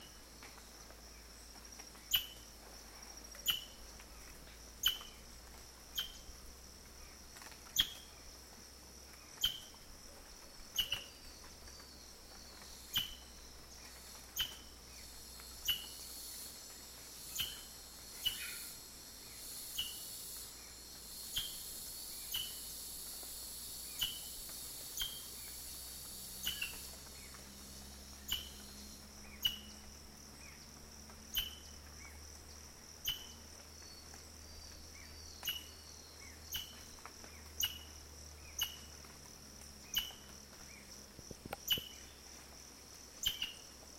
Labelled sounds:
Slaty Bristlefront (Merulaxis ater)
- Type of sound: call
- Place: Folha Seca, Ubatuba, Sao Paulo, Brazil
- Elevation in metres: 20
- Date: 2012-03-12 7:44